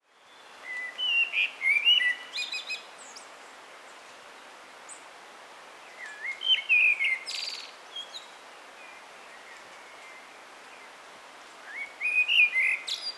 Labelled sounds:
Common Blackbird (Turdus merula)
- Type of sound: song
- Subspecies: cabrerae
- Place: Madeira, Portugal
- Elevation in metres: 800
- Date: 2016-04-29 18:20